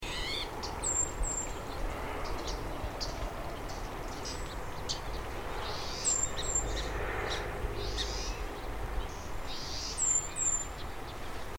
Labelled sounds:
Brown Creeper (Certhia americana)
- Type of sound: call
- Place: Swan Lake, Victoria, Vancouver Island, BC, Canada
- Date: 2012-08-12 07:49